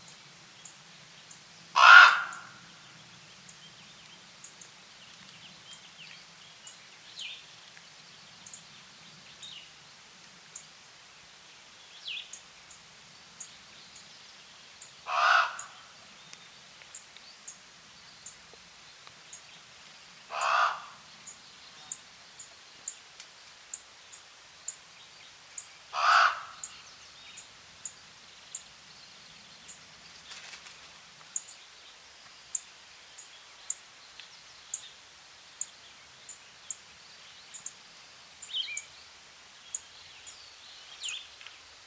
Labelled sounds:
Northern Raven (Corvus corax)
- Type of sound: call